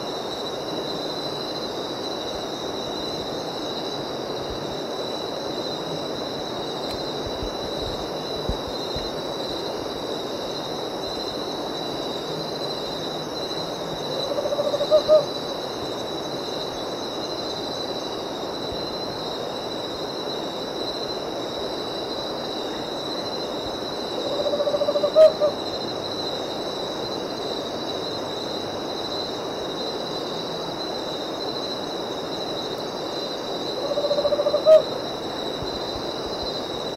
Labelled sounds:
Tropical Screech Owl (Megascops choliba)
- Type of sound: call